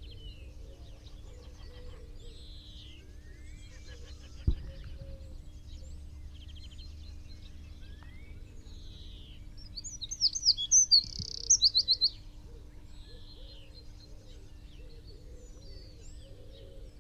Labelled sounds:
Eurasian Wren (Troglodytes troglodytes)
- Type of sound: song